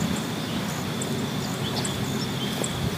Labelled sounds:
Song Sparrow (Melospiza melodia)
- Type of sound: alarm call?
- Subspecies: melodia
- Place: Croton Point Park, Croton-on-Hudson, Westchester County, New York, United States
- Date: 2014-10-18 6:47